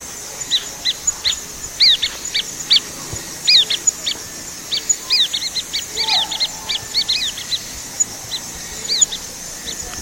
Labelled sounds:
Grey-rumped Treeswift (Hemiprocne longipennis)
- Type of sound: flight call
- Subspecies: harterti
- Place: Tangkoko Nature Reserve, Sulawesi, Indonesia
- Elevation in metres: 10
- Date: 2013-09-20 17:00
- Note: several birds in flight over a football pitch